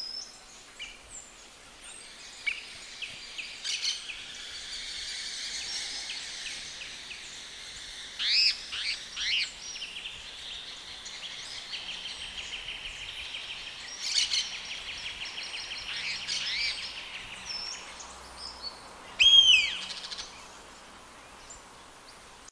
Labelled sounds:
Grey-lined Hawk (Buteo nitidus)
- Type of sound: call